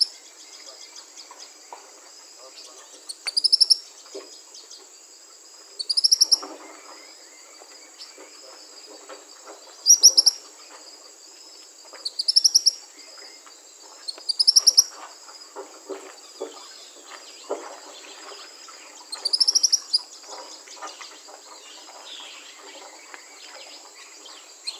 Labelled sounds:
Tropical Kingbird (Tyrannus melancholicus)